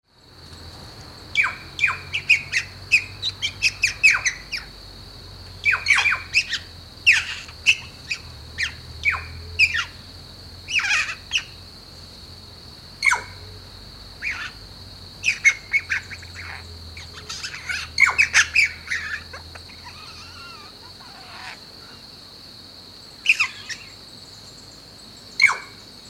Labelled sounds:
Plush-crested Jay (Cyanocorax chrysops)
- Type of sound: call
- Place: Jujuy: 4 km WNW monolith in PN Calilegua, Argentina
- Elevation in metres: 1500
- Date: 2000-02-05 08:45
- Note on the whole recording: Tape ref. B 536-572, 593-608